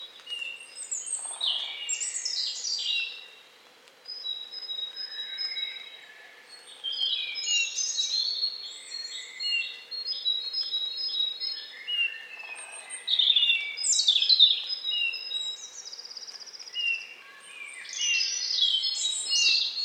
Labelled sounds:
Eurasian Bullfinch (Pyrrhula pyrrhula)
- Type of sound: call
- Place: Essen, Antwerpen, Vlaanderen, Belgium
- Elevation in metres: 20
- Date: 2020-04-19 00:00